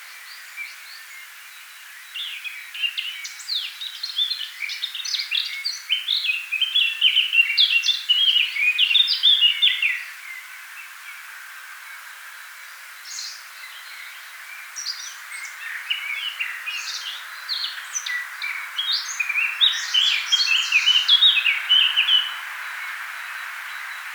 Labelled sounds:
Eurasian Blackcap (Sylvia atricapilla)
- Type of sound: song